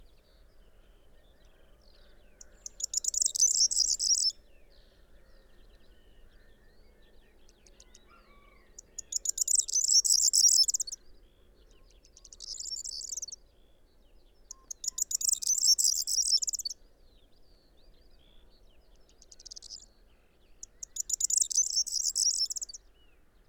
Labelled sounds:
Corn Bunting (Emberiza calandra)
- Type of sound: song
- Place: Ryedale District (near West Heslerton), North Yorkshire, England, United Kingdom
- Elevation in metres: 160
- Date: 2017-04-17 07:31